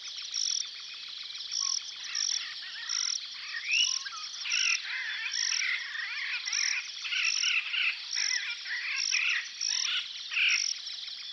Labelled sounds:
Hildebrandt's Starling (Lamprotornis hildebrandti)
- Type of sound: song